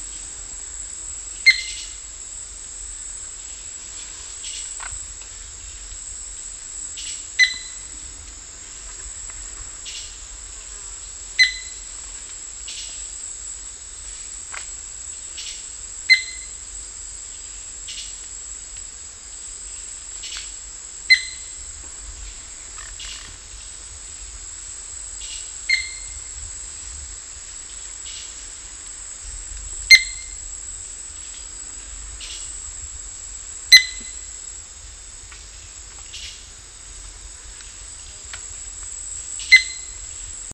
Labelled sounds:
Boat-billed Tody-Tyrant (Hemitriccus josephinae)
- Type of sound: call